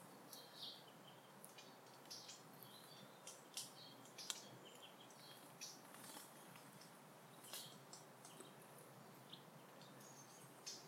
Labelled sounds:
Eurasian Blackcap (Sylvia atricapilla)
- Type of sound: call